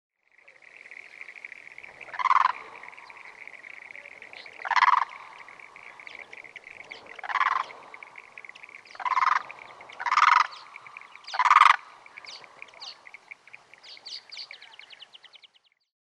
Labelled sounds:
Blue Crane (Grus paradisea)
- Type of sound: call
- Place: Memel area, Free State, South Africa
- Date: 2014-10-25 16:00
- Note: Single bird flying over